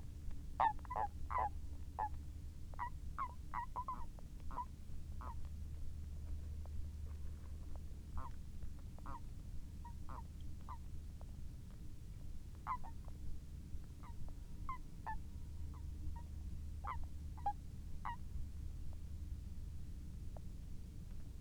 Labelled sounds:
Common Toad (Bufo bufo)
- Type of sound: advertisement call